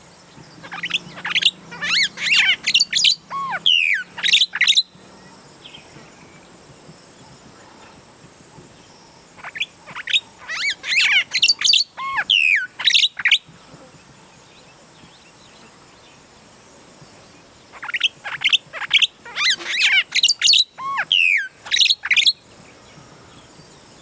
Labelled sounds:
Rüppell's Starling (Lamprotornis purpuroptera)
- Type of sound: call, song
- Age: adult
- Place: Ruma (near Kwoyo), Central, Homa Bay County, Kenya
- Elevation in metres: 1200
- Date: 2023-06-02 12:30